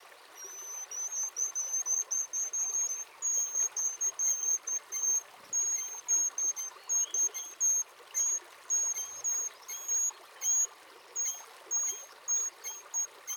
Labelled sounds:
White-throated Dipper (Cinclus cinclus)
- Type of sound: begging call, hatchling or nestling
- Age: nestling
- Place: Wallington, Northumberland, England, United Kingdom
- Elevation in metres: 130
- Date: 2003-04-21 06:30
- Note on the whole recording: feeding visits; very close, mic placed by nest. no filters